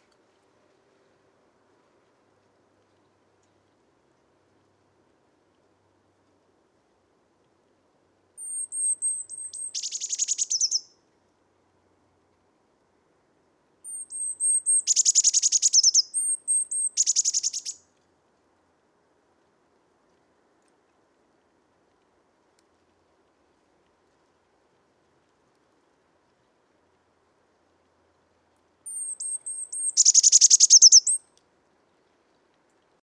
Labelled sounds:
Eurasian Blue Tit (Cyanistes caeruleus)
- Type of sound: song